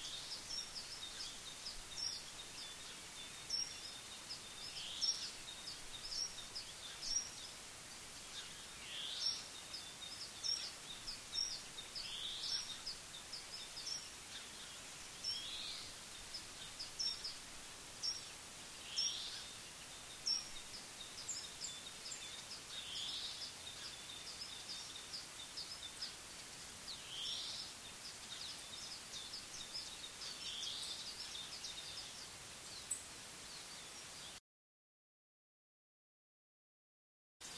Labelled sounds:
Short-toed Treecreeper (Certhia brachydactyla)